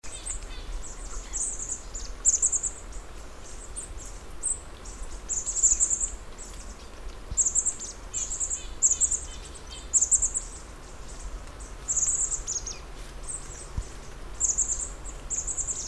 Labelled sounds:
Chestnut-backed Chickadee (Poecile rufescens)
- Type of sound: call
- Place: Rocky Point Bird Observatory, Metchosin, Vancouver Island, BC, Canada
- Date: 2012-08-20 12:15